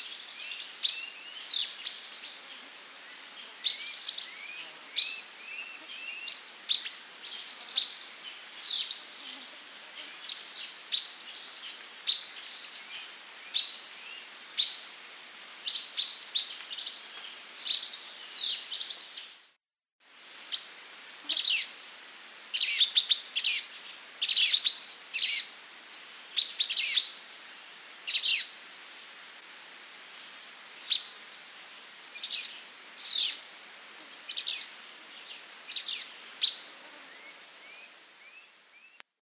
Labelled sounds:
Olive-green Tanager (Orthogonys chloricterus)
- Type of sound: call